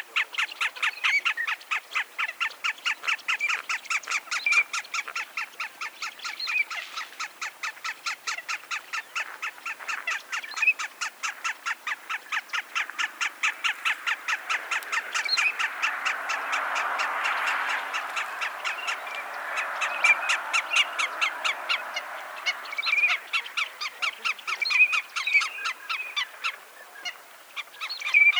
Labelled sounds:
Yellow-billed Teal (Anas flavirostris)